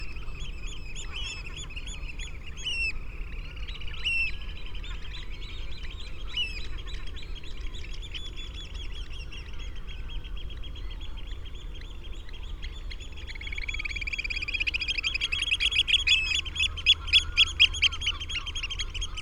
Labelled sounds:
Eurasian Oystercatcher (Haematopus ostralegus)
- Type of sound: alarm call, call, flight call
- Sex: female, male
- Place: Suffolk Coastal District, Suffolk, England, United Kingdom
- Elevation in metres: 0
- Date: 2009-06-18 05:00